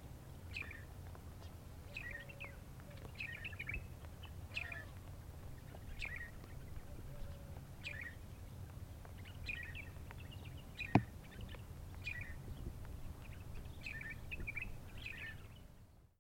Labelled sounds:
Great Grey Shrike (Lanius excubitor)